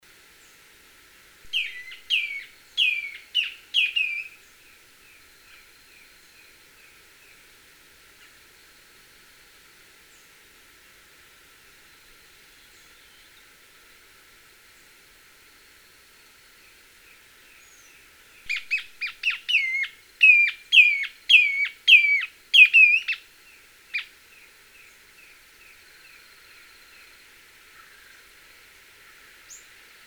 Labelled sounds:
Greenish Schiffornis (Schiffornis virescens)
- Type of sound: call, song
- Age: adult
- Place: Serra do Arrepio, Brazil
- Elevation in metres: 950
- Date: 2020-08-06 08:30